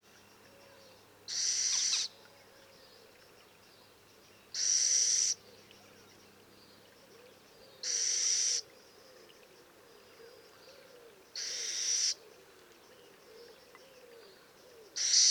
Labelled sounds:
Little Owl (Athene noctua)
- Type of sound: alarm call, begging call
- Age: juvenile
- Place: Broomley, Northumberland, United Kingdom
- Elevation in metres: 90
- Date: 2013-07-08 05:00